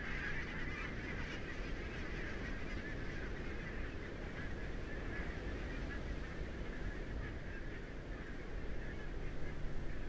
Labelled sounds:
Barnacle Goose (Branta leucopsis)